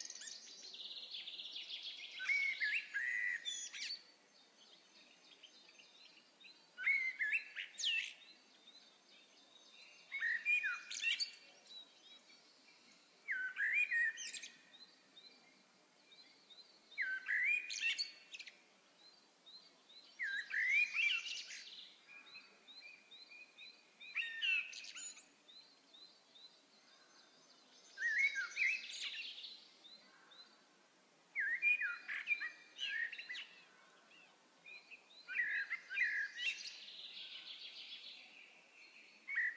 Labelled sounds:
Common Blackbird (Turdus merula)
- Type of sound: song